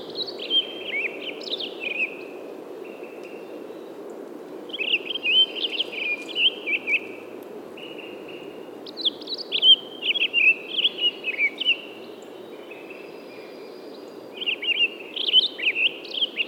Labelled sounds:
Townsend's Solitaire (Myadestes townsendi)